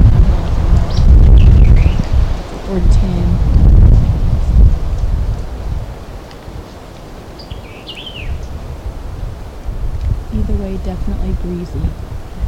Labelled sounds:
White-eyed Vireo (Vireo griseus)
- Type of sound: song